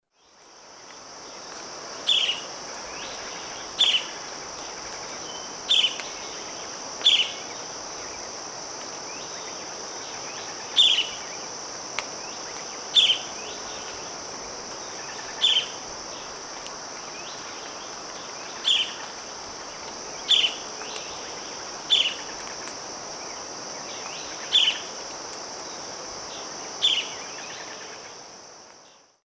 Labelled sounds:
Boat-billed Flycatcher (Megarynchus pitangua)
- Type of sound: dawn song
- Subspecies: chrysogaster
- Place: Loja: 2 km E of Macará, Ecuador
- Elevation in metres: 550